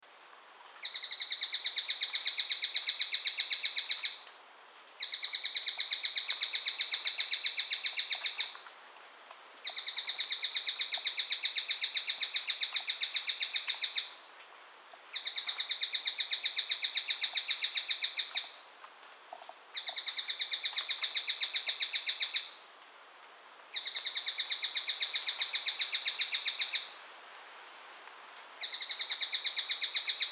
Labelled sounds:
Silvery-fronted Tapaculo (Scytalopus argentifrons)
- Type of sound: call, song
- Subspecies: argentifrons
- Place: Monteverde Cloudforest Reserve, Puntarenas, Costa Rica
- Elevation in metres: 1700
- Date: 2016-11-22 10:23